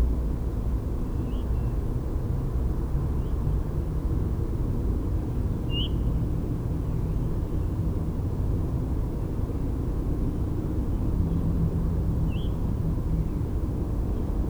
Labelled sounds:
Veery (Catharus fuscescens)
- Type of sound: nocturnal flight call
- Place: Elkins Park, PA, United States
- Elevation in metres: 60
- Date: 2012-05-13 05:30